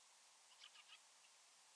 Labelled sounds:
Fieldfare (Turdus pilaris)
- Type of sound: nocturnal flight call
- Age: adult
- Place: Ireland (near Cork), Cork City, County Cork, Ireland
- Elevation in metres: 10
- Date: 2020-04-02 00:30